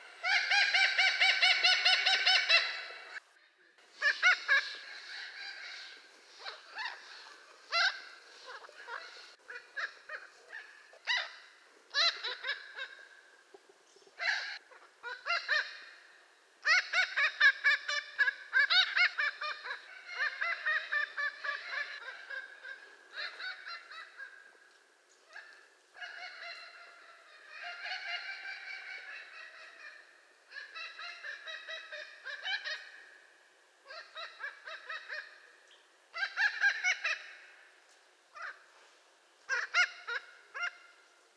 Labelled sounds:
Thick-billed Parrot (Rhynchopsitta pachyrhyncha)
- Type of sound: call